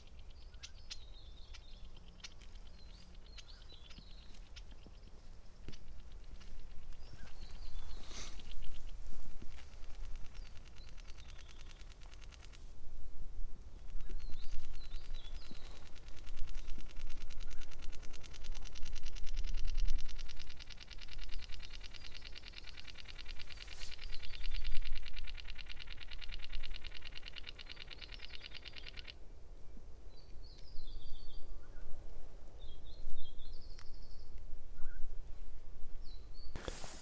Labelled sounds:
Brown Bush Warbler (Locustella luteoventris)